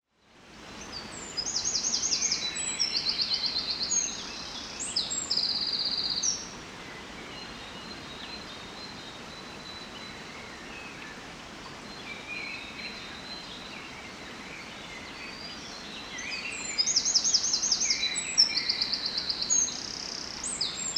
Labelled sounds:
Eurasian Wren (Troglodytes troglodytes)
- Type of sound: song
- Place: Krainya Martynka, Irshavs'kyi district, Zakarpattia Oblast, Ukraine
- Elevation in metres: 750
- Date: 2023-05-01 05:40